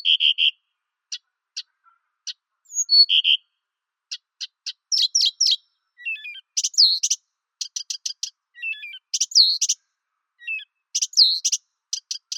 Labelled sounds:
Blyth's Reed Warbler (Acrocephalus dumetorum)
- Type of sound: song